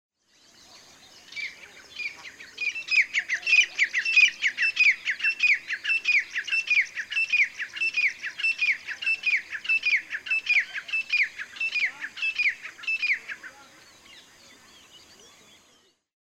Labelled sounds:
Grey Francolin (Ortygornis pondicerianus)
- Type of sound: call
- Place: Keoladeo National Park, Bharatpur, Rajasthan, India
- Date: 2019-04-06 07:30